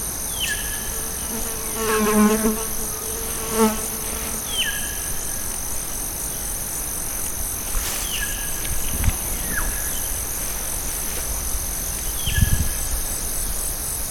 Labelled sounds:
White-eyed Starling (Aplonis brunneicapillus)